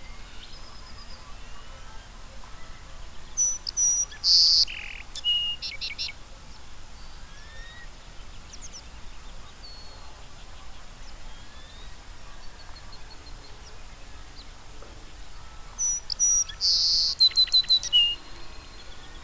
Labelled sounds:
Song Sparrow (Melospiza melodia)
- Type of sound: song